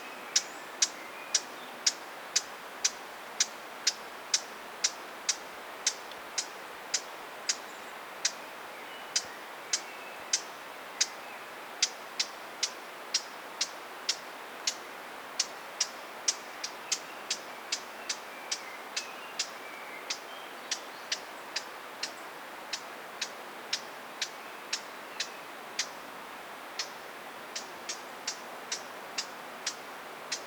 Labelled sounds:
Eurasian Blackcap (Sylvia atricapilla)
- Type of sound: call